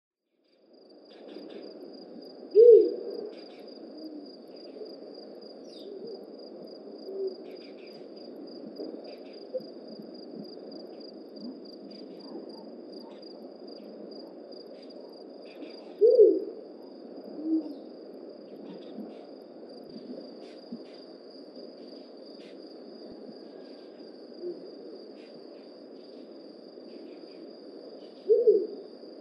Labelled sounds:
Greyish Eagle-Owl (Bubo cinerascens)
- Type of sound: song
- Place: Simbo resort, Lake Langano, Ethiopia
- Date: 2015-12-08 6:00